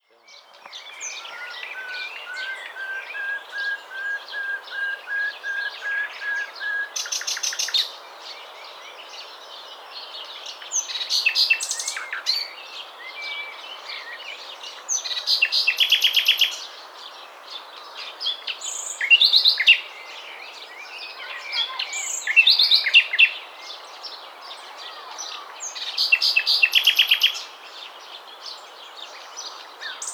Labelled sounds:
Common Nightingale (Luscinia megarhynchos)
- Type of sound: song
- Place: parque del alamillo, sevilla, andalucía, Spain
- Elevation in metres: 10
- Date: 2018-05-08 10:00